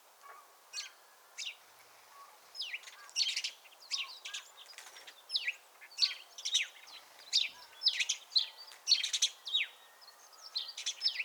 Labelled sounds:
House Sparrow (Passer domesticus)
- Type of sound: song
- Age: adult
- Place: Straumsbukta SNI, Norway
- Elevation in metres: 10
- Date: 2021-04-25 06:00